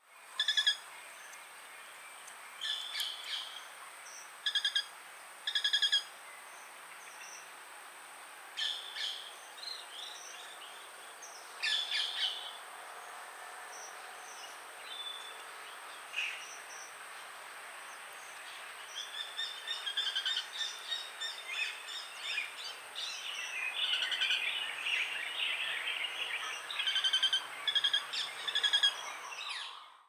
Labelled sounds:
Grey Kestrel (Falco ardosiaceus)
- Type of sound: call
- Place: Le Firdou, Kolda, Casamance, Senegal
- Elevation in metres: 10
- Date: 2019-05-15 07:00
- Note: Pair presumably near nest site